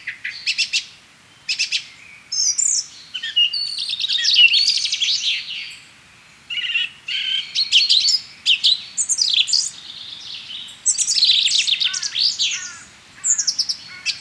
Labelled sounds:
Song Thrush (Turdus philomelos)
- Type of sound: song